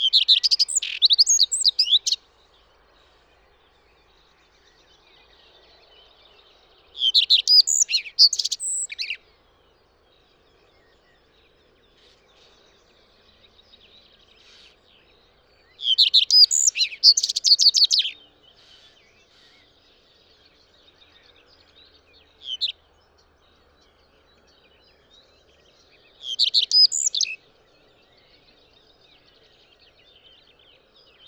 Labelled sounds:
Common Redstart (Phoenicurus phoenicurus)
- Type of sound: song